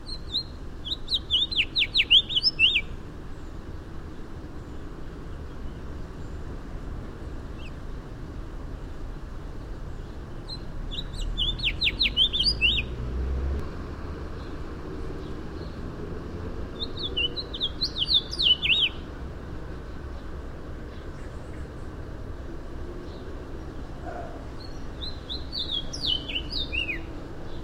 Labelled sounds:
House Finch (Haemorhous mexicanus)
- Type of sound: song
- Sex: male
- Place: Mx, Distrito Federal, Lomas de Bezares, Calle Colina, Mexico
- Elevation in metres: 2400
- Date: 2015-07-18 17:00